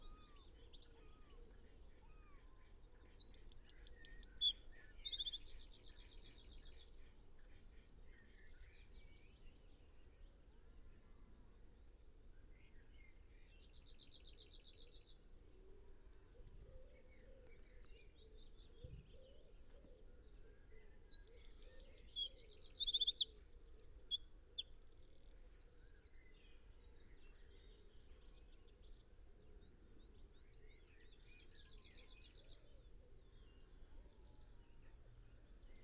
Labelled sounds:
Eurasian Wren (Troglodytes troglodytes)
- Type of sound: song
- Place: Ryedale District (near West Lutton), North Yorkshire, England, United Kingdom
- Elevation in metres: 100
- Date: 2016-05-04 06:39